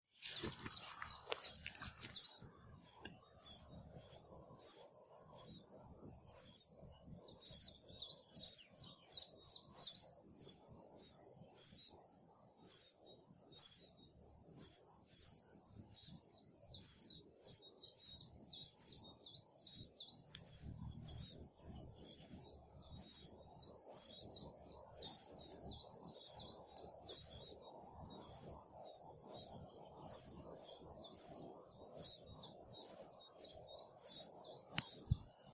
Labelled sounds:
Tree Pipit (Anthus trivialis)
- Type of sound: begging call
- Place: Corteno Golgi, Provincia di Brescia, Lombardia, Italy
- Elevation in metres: 1300
- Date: 2019-06-14 10:30
- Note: Giovani da poco usciti dal nido non ancora in grado di volare si spostavano fra le erbe della prateria